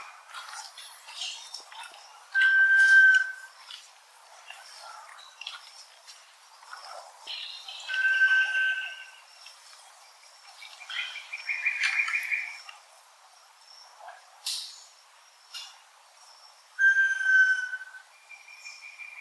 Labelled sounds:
Mangrove Robin (Peneothello pulverulenta)
- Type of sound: song
- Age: adult
- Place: Mangrove Boardwalk, Cairns Qld, Australia
- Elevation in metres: 0
- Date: 2022-08-08 09:15